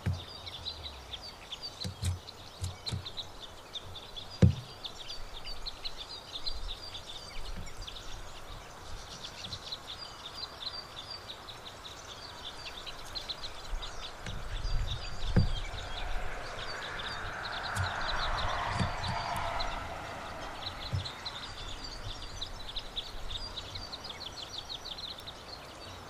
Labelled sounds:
Red Crossbill (Loxia curvirostra)